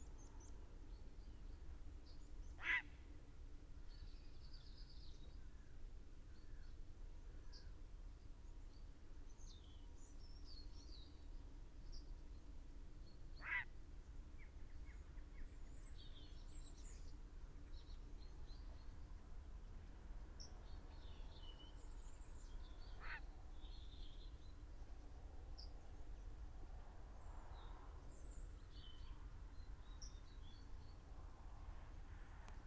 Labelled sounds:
Grey Heron (Ardea cinerea)